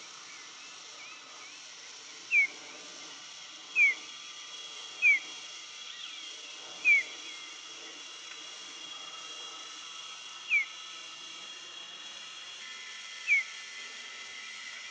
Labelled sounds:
White-tailed Kite (Elanus leucurus)
- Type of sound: call